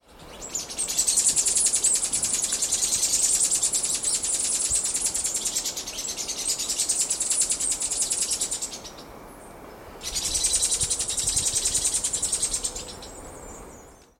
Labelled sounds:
Oleaginous Hemispingus (Sphenopsis frontalis)
- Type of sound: song
- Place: Azulita area Merida, Venezuela
- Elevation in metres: 2500
- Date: 2011-03-12 00:00